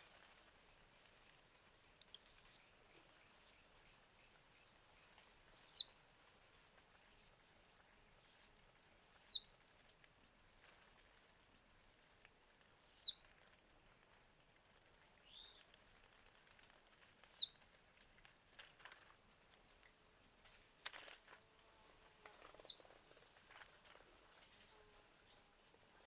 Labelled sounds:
Yellow-throated Tanager (Iridosornis analis)